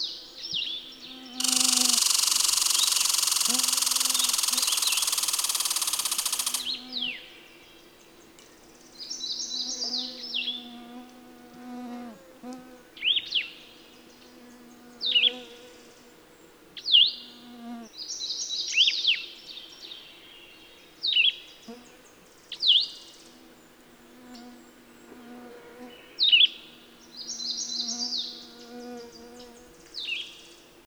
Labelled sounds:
Blue-headed Vireo (Vireo solitarius)
- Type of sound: song